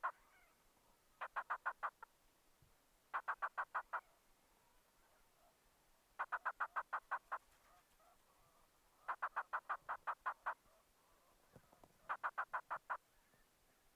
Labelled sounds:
Wilson's Storm Petrel (Oceanites oceanicus)
- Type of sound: song